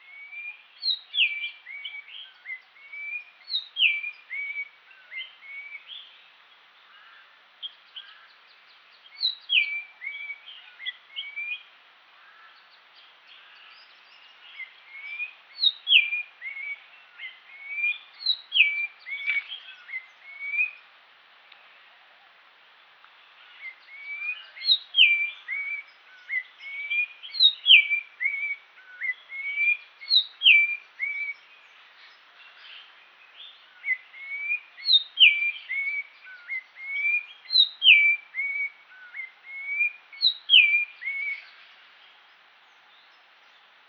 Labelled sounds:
Oriole Warbler (Hypergerus atriceps)
- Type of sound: song